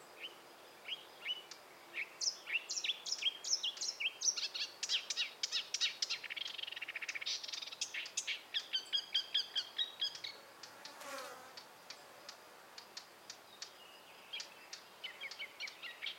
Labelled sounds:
Marsh Warbler (Acrocephalus palustris)
- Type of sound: song